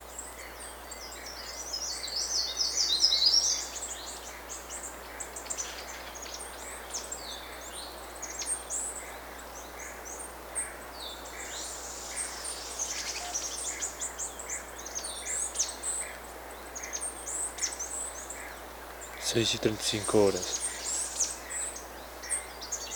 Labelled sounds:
Golden-fronted Whitestart (Myioborus ornatus)
- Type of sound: song
- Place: Reserva La Montaña, Alto Quindío, Salento, Quindío, Colombia
- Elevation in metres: 2800
- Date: 2008-08-01 06:30
- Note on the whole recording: OHM035B 0841